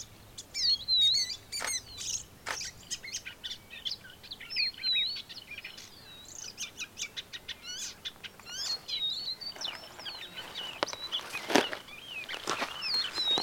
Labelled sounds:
Icterine Warbler (Hippolais icterina)
- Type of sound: song